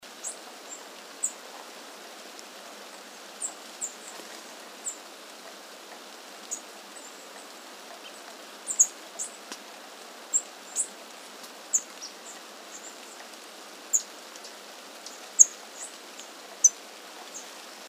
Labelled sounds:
Rufous-crested Tanager (Creurgops verticalis)
- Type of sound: call
- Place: ACP Abra Patricia-Alto Nieva, San Martín, Peru
- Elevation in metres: 1950
- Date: 2009-12-18 10:30